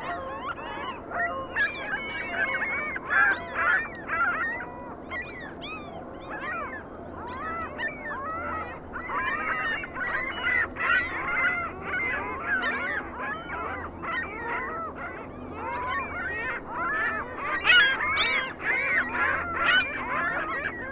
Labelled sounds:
Ring-billed Gull (Larus delawarensis)
- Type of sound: call